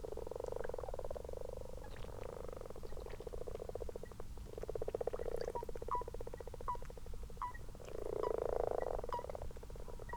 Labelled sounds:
Common Frog (Rana temporaria)
- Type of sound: advertisement call